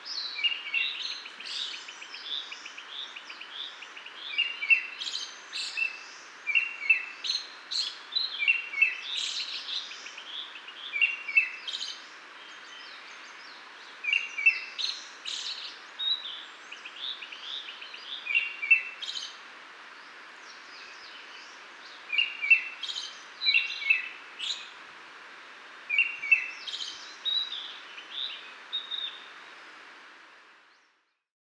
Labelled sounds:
Brown-headed Thrush (Turdus chrysolaus)
- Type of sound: song